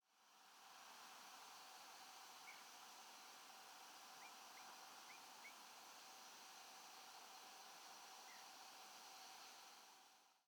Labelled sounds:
Eurasian Dotterel (Charadrius morinellus)
- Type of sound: nocturnal flight call
- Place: Panazol, Haute-Vienne, Nouvelle-Aquitaine, France
- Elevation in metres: 300
- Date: 2021-08-30 04:03